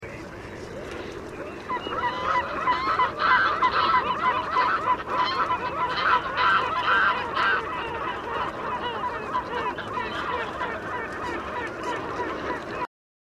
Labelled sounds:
Greylag Goose (Anser anser)
- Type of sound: call
- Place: Birieux, Ain, Auvergne-Rhône-Alpes, France
- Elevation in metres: 280
- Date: 2018-12-23 11:00